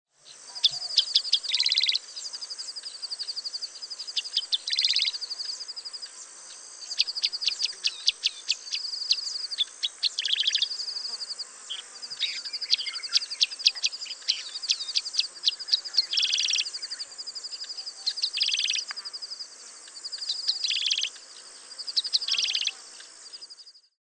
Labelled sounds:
Stout Cisticola (Cisticola robustus)
- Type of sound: song
- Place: Kalwelwa area, Mwinilunga, North-Western province, Zambia
- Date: 2019-09-19 17:00